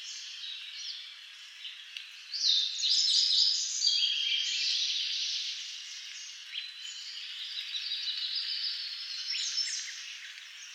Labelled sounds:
Sooty Fox Sparrow (Passerella unalaschcensis)
- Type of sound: song